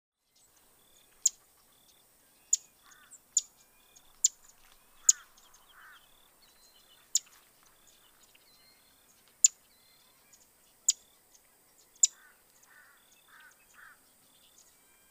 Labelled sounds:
Palm Warbler (Setophaga palmarum)
- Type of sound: call
- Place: Orlando Wetlands, Christmas, Orange County, Florida, United States
- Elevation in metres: 0
- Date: 2018-12-23 09:18